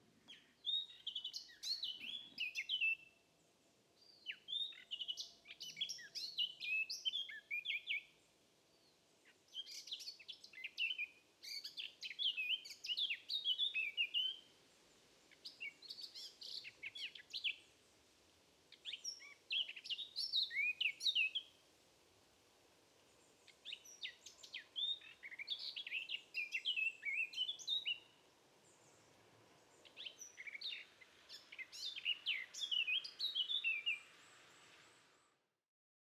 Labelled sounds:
Eurasian Blackcap (Sylvia atricapilla)
- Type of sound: song
- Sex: male
- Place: Høsbjør, Ringsaker, County of Hedmark, Norway
- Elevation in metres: 150
- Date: 2023-07-07 13:50